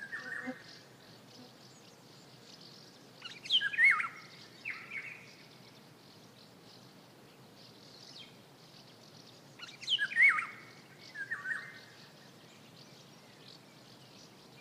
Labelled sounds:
Eurasian Golden Oriole (Oriolus oriolus)